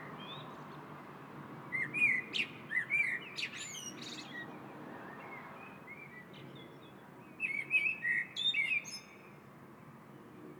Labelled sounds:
Common Blackbird (Turdus merula)